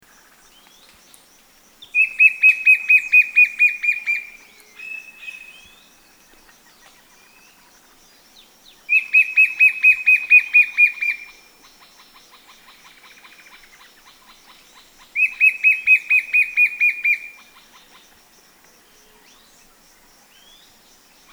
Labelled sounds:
East Amazonian Fire-eye (Pyriglena leuconota)
- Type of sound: canto
- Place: Serra da Curiosidade, Carolina-MA, Maranhão, Brazil
- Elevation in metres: 330
- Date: 2016-04-16 08:00
- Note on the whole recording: remarks:Fotografia; habitat:Mata Úmida de Baixão; recorder:Sony PCM-M10; microphone:Sennheiser ME-066; volume setting:6.; weather:Ensolarado